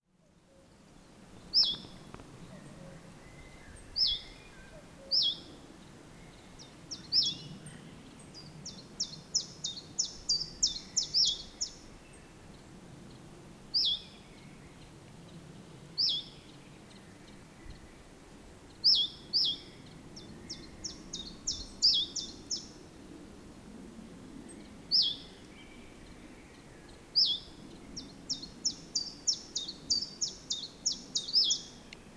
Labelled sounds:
Great Tit (Parus major)
- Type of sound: call, mimicry, sweeoo call
- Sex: male
- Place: Naturpark Stromberg-Heuchelberg, Baden-Württemberg, Germany
- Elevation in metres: 340
- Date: 2017-05-04 17:21
- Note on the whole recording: Male Great Tit probably mimicking the sweeoo call of Common Chiffchaff. This one nearly led me down the garden path, and maybe even fooled the male Chiffchaff. Mixed forest. Common Chiffchaff (Phylloscopus collybita) sweeoo calls 2017 and Mimicry of Common Chiffchaff (Phylloscopus collybita) sweeoo calls and / or distinctive calls of Great Tit (Parus major) taiga population?